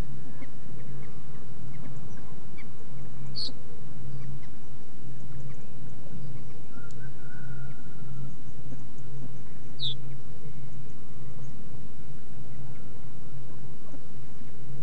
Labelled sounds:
Common Reed Bunting (Emberiza schoeniclus)